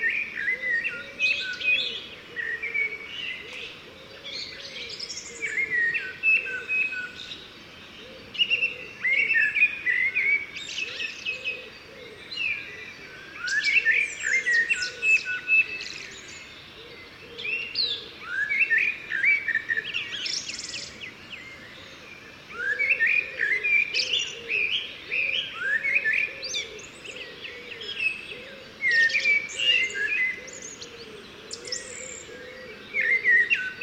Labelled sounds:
Common Blackbird (Turdus merula)
- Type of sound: song